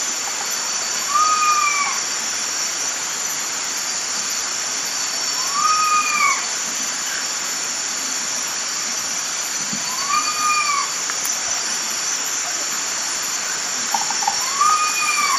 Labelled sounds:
Mottled Owl (Strix virgata)
- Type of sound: song
- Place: Antonina, Parana Pousada Vila Flor Sede Orninthos, Brazil
- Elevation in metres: 120
- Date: 2019-04-13 19:36